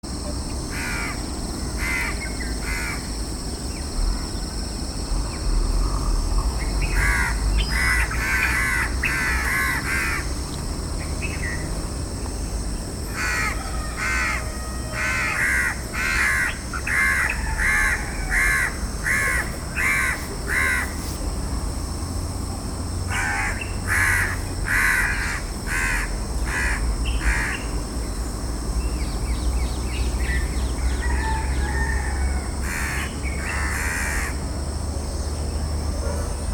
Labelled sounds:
House Crow (Corvus splendens)
- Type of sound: call
- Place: Bardez (near Calangute), North Goa, Goa, India
- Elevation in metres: 10
- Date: 2014-11-16 08:00